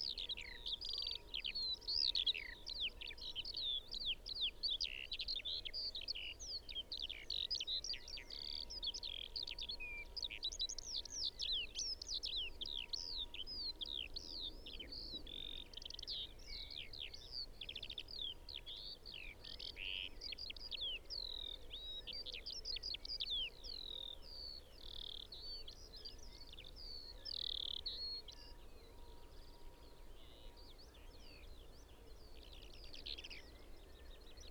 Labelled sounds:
Eurasian Skylark (Alauda arvensis)
- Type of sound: song